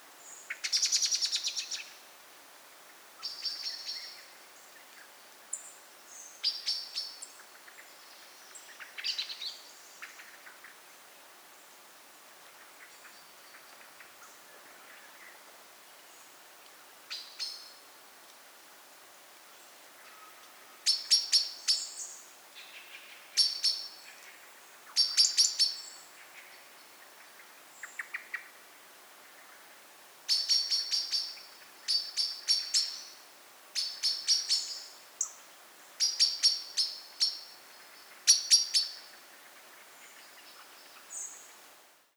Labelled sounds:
Common Blackbird (Turdus merula)